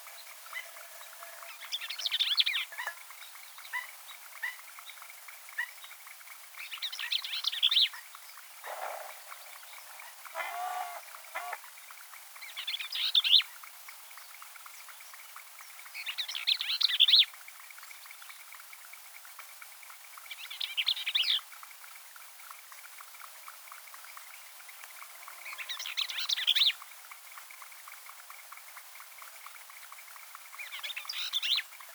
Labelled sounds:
Bell's Vireo (Vireo bellii)
- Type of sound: flight call
- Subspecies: arizonae
- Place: Privanzas Los Mochis Ahome, Sinaloa, Mexico
- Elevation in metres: 10
- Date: 2019-08-10 08:00
- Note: moto g5 plus en app Recforge II y bowl de aluminio